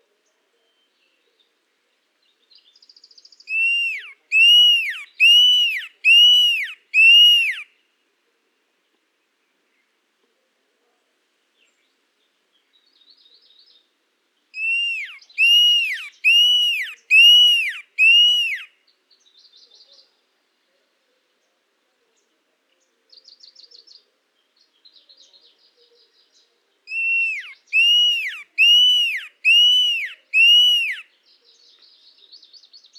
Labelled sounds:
Chinese Babax (Pterorhinus lanceolatus)
- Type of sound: song